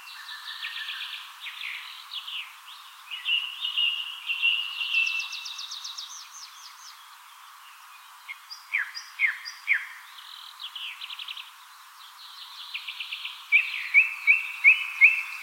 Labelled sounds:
Song Thrush (Turdus philomelos)
- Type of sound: song